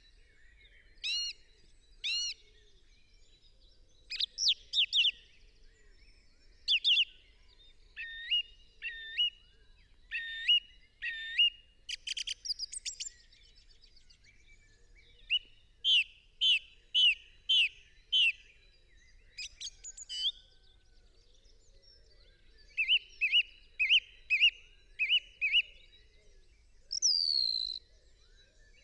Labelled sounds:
Song Thrush (Turdus philomelos)
- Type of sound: song